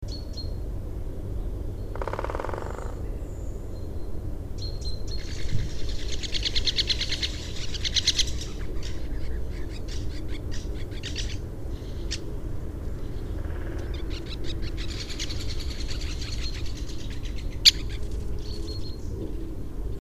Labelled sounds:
Great Spotted Woodpecker (Dendrocopos major)
- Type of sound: drum and call
- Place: F44 - LA-CHAPELLE-SUR-ERDRE, Chemin du Domaine, France
- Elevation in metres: 40
- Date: 2010-02-16